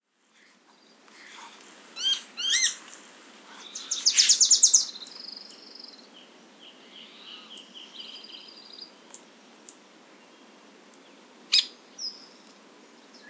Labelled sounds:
Hairy Woodpecker (Leuconotopicus villosus)
- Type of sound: begging call, call
- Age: adult, juvenile
- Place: Coon Creek Trail, Montana de Oro State Park, California, United States
- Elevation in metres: 50
- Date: 2022-05-22 9:52
- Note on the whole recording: Adult and juvenile Hairy Woodpeckers in the thicket along the edge of the trail. Juvenile giving its "peep series", and the adult calling "peek." My Marantz 661's battery died (!), so this recording is from my iPhone 11's Merlin app I was using at the time trying to confirm my ID. (Merlin App, iPhone 11)